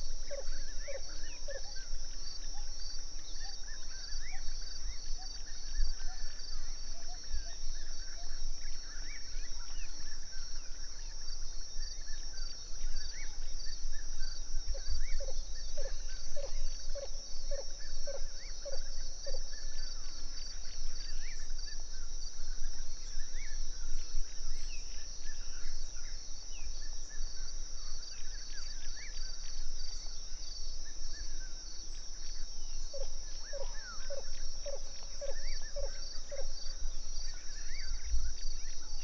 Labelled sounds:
Great Blue Turaco (Corythaeola cristata)
- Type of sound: song